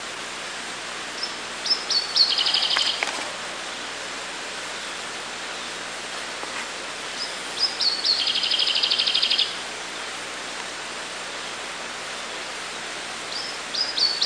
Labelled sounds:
Barratt's Warbler (Bradypterus barratti)
- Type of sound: call
- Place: Meiringskloof, Fouriesburg, Free State, South Africa
- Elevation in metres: 1800
- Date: 2013-05-09 11:30